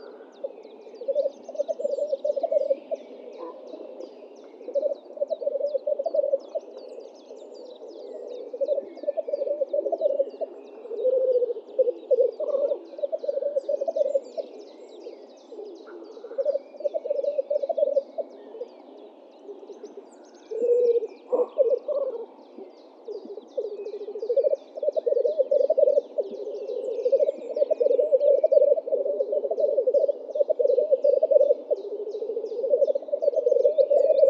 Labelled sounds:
Black Grouse (Lyrurus tetrix)
- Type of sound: song